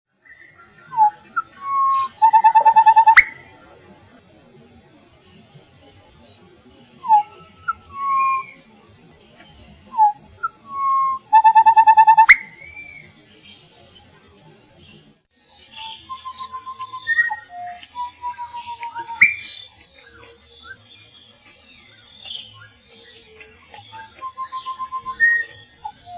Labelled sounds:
Rufous-and-white Wren (Thryophilus rufalbus)
- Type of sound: song
- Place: Santa Rosa National Park, Costa Rica